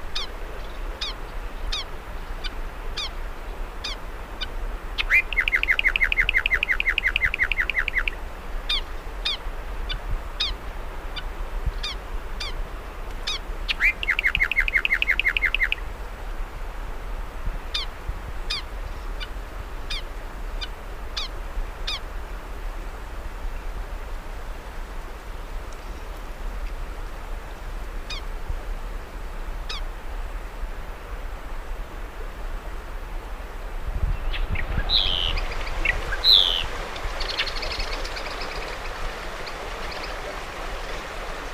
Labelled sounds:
Madagascar Swamp Warbler (Acrocephalus newtoni)
- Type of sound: song